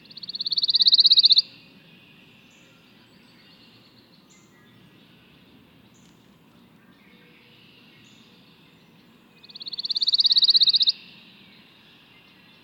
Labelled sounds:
Pine Warbler (Setophaga pinus)
- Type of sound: song